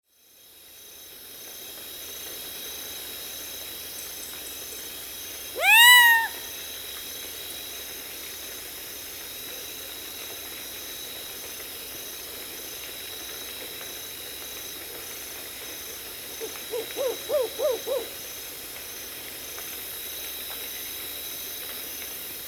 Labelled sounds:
Mottled Owl (Strix virgata)
- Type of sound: call, song
- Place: Piraí, Piraí, Rio de Janeiro, Brazil
- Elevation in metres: 380
- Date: 2019-04-23 21:00